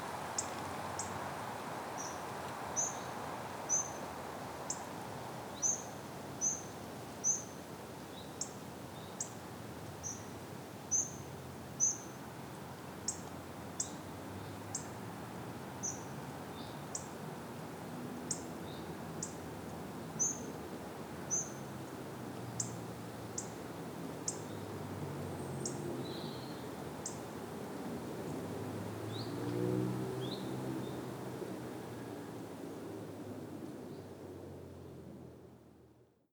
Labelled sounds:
Hawfinch (Coccothraustes coccothraustes)